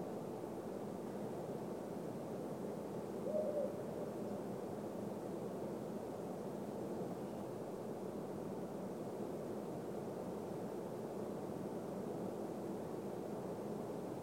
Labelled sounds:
Himalayan Owl (Strix nivicolum)
- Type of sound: song